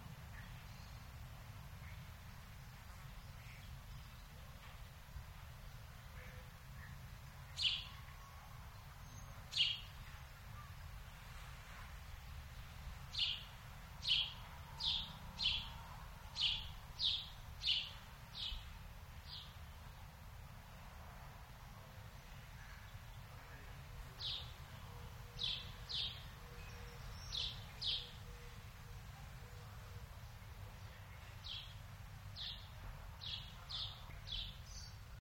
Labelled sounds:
House Sparrow (Passer domesticus)